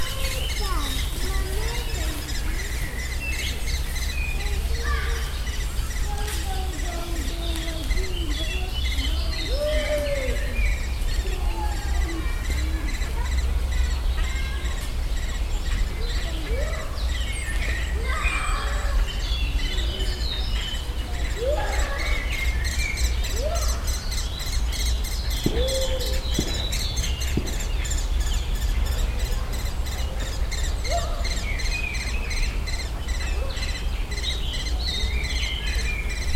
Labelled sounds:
Great Spotted Woodpecker (Dendrocopos major)
- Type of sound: begging call
- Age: juvenile
- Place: Palangos miesto savivaldybė (near Palanga), Palangos miesto savivaldybė, Klaipėda County, Lithuania
- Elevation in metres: 10
- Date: 2014-06-04 16:19
- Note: Conifer woodland, planted; canopy at some 30-35 m. Undergrowth with other native plants. In a possible Birch at some 8-10 m height a nest cavity with some chicks calling, female inside with them?